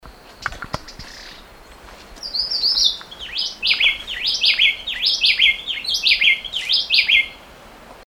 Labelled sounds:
Isthmian Wren (Cantorchilus elutus)
- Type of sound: alarm call, song
- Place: Cerro Colorado, Comarca Ngobe-Bugle (formerly Chiriqui province), Panama
- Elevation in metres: 1600
- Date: 2012-08-20 09:00